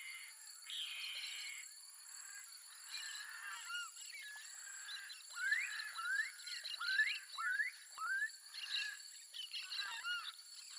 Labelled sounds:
Black-capped Donacobius (Donacobius atricapilla)